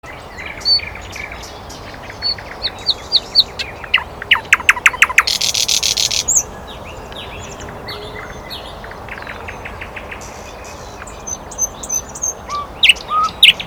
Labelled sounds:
Thrush Nightingale (Luscinia luscinia)
- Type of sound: song
- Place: Cheboksary, gorod Cheboksary, Республика Чувашская - Чувашия, Russian Federation
- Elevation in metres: 190
- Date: 2016-05-23 07:00